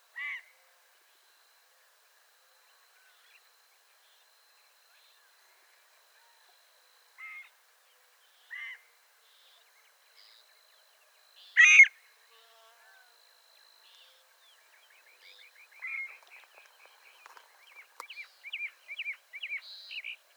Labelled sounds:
Scaled Quail (Callipepla squamata)